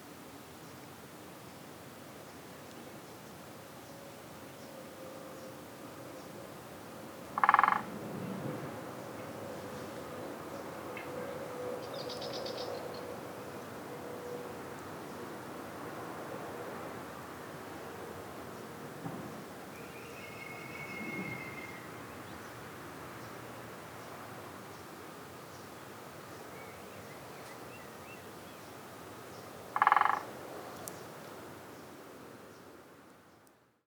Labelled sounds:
Great Spotted Woodpecker (Dendrocopos major)
- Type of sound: drumming